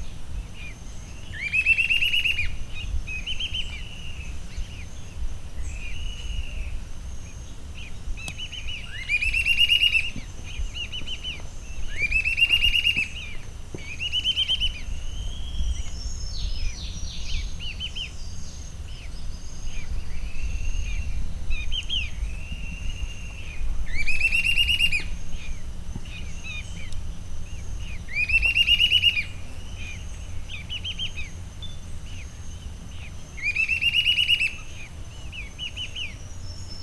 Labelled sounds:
Sibilant Sirystes (Sirystes sibilator)
- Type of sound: song